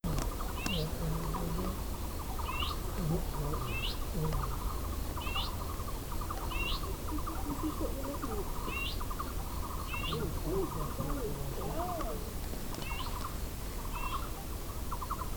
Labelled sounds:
Grey-eyed Bulbul (Iole propinqua)
- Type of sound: call
- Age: adult
- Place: Dak Dam (near Krong Saen Monourom), Ou Reang, Mondulkiri Province, Cambodia
- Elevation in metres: 900
- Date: 2023-02-26 15:30
- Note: Vocal in the forest at Dak Dam with the nasal call